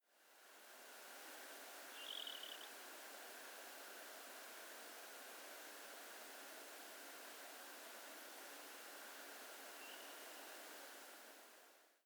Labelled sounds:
Water Rail (Rallus aquaticus)
- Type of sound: flight call, nocturnal flight call
- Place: Tychy Hetmańska (near Tychy), Tychy, śląskie, Poland
- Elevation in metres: 260
- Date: 2020-06-04 00:26